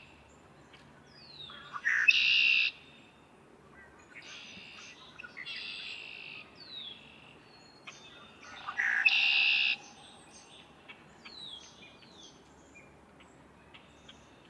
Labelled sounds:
Red-winged Blackbird (Agelaius phoeniceus)
- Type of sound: call